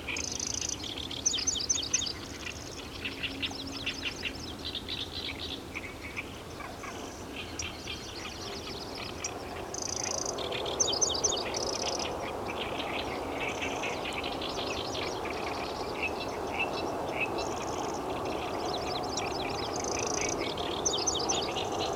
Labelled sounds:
Pallas's Grasshopper Warbler (Helopsaltes certhiola)
- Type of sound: song